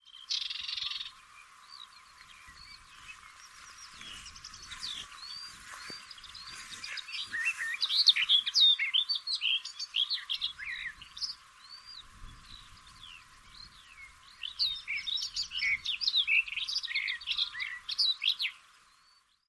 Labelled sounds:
Barred Warbler (Curruca nisoria)
- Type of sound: alarm call, song
- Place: Mörbylånga Municipality, Kalmar County, Sweden
- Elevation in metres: 0
- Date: 2023-05-29 07:45
- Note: high-pass filter 1500 Hz. 12 db noise reduction